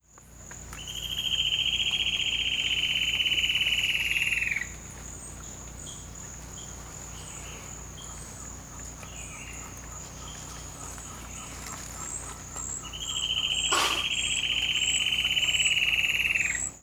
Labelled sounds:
White-browed Antbird (Myrmoborus leucophrys)
- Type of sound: song
- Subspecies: angustirostris
- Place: Kabalebo, Kabalebo, Sipaliwini, Suriname
- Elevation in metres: 100
- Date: 2023-02-23 09:30